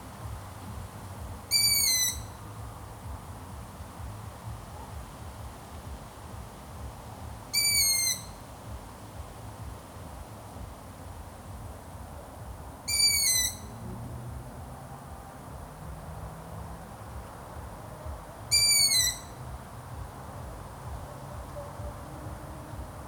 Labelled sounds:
Long-eared Owl (Asio otus)
- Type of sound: begging call